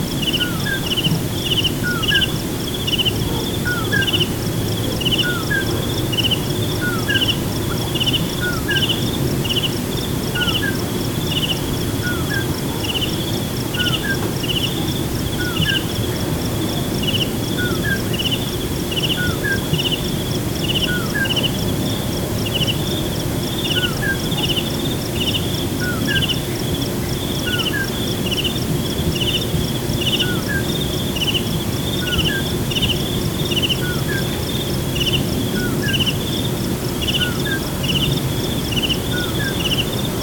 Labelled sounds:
Common Poorwill (Phalaenoptilus nuttallii)
- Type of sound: flight call, song
- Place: East Loma Alta Drive, Altadena, Los Angeles County, California, United States
- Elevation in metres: 460
- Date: 2018-04-02 21:00
- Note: Two distinct vocalizations by a common poorwill perched at the top of a roadcut in a patch of chaparral at the north edge of suburban Altadena. The "poor-will-o" calls were softer than usual for this species. There are also a small number of flight calls. Recorded at a range of about 10 meters. Equipment: Sony PCM-M10 recorder, a Sennheiser ME62 microphone, and a Telinga 0.56 m parabolic dish. Edits: trimmed and normalized to -3 dB. Loud insects are also audible